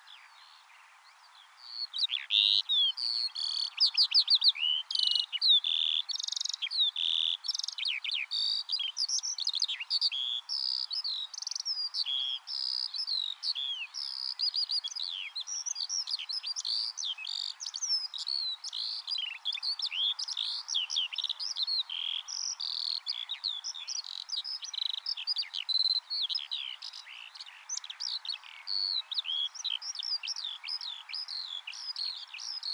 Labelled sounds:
Eurasian Skylark (Alauda arvensis)
- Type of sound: song
- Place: Réserve du GONm (near Saint-Sylvain), Calvados, Normandy, France
- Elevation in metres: 60
- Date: 2024-04-12 11:03